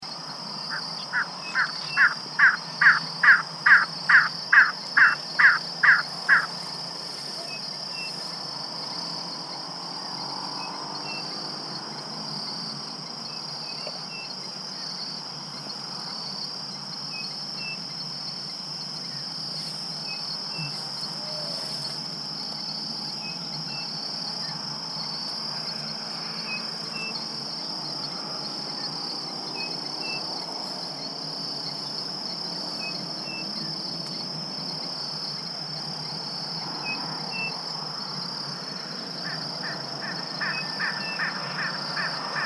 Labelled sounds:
Giant Snipe (Gallinago undulata)
- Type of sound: song
- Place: 'Snipe Spot', Cachoeiras de Macacu, RJ, Brazil
- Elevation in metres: 30
- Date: 2014-08-31 17:45